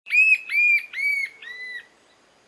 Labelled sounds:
Narrow-billed Woodcreeper (Lepidocolaptes angustirostris)
- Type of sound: alarm call
- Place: Pousada Piuval, Transpantaneira km 12, Poconé, MT, Brazil
- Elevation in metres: 120
- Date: 2017-10-17 16:56